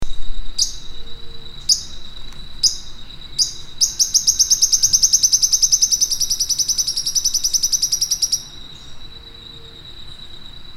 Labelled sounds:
Yellow-lored Tody-Flycatcher (Todirostrum poliocephalum)
- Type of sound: song
- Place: Reserva Ecológica de Guapi Açu (REGUA), RJ, Brazil
- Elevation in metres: 30
- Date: 2014-08-15 08:30
- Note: Song from bird along main wetlands trail, near nest